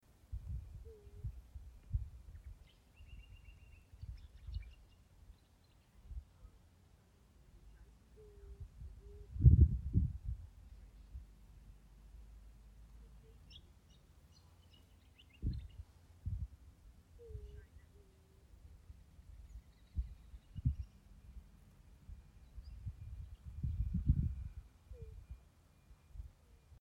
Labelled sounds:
Spinifex Pigeon (Geophaps plumifera)
- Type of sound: call
- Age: adult
- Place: Lake Argyle, Shire of Wyndham-East Kimberley, Western Australia, Australia
- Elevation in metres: 150
- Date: 2023-07-02 10:30
- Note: Two birds calling from the ground near the Durack Homestead